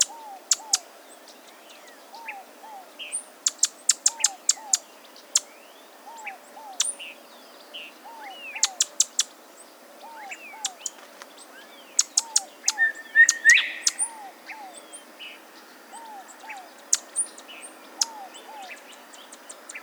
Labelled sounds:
Stripe-headed Sparrow (Peucaea ruficauda)